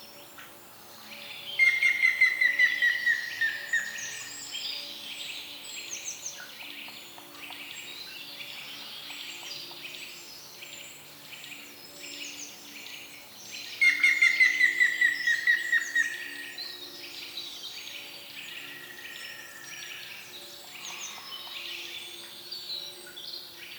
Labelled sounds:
Grey-headed Woodpecker (Picus canus)
- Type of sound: song
- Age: adult
- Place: NSG Seeholz (near Dießen am Ammersee), Landsberg/L., Oberbayern, Bayern, Germany
- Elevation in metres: 550
- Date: 2021-02-21 08:26
- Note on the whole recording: in the background church bells and Picus viridis which sounds as if answering